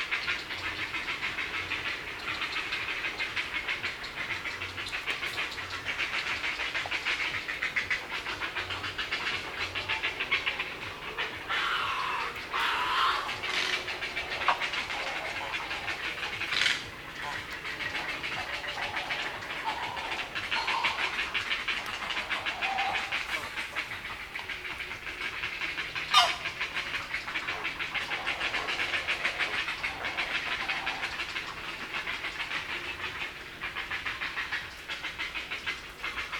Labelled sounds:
Grey Heron (Ardea cinerea)